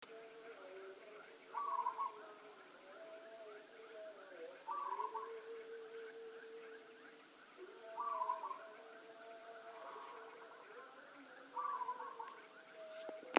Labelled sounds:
Zebra Dove (Geopelia striata)
- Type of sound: call
- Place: Kecamatan Kandis, Siak, Riau, Indonesia
- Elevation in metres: 20
- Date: 2019-02-27 09:00